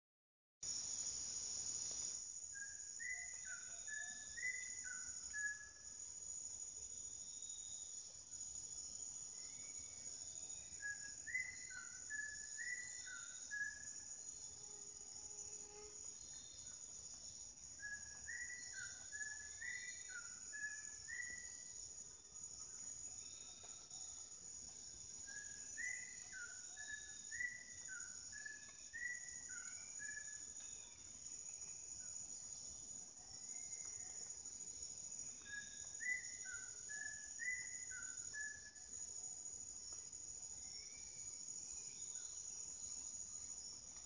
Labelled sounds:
Black-cheeked Ant Tanager (Habia atrimaxillaris)
- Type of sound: mating season song, song
- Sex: male
- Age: adult
- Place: La Tarde, Puerto Jiménez de Golfito, Puntarenas, Costa Rica
- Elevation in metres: 151
- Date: 2018-02-25 05:44
- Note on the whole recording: Secondary growth forest, 7m to the ground, 4mts far from the observer, male was singing for 15min waiting for the female shows, mating season song by personal observations